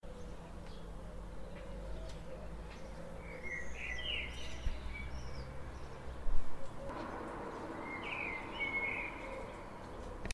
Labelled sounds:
Common Blackbird (Turdus merula)
- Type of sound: song
- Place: Baix Camp (near Cambrils), Tarragona, Catalunya, Spain
- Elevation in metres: 0
- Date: 2020-05-24 10:30